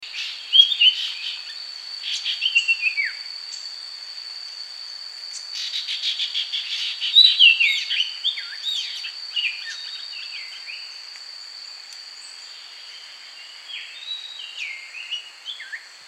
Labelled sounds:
Common Iora (Aegithina tiphia)
- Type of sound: song
- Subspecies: scapularis
- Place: Carita, West Java, Indonesia
- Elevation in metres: 240
- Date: 2016-07-23 07:53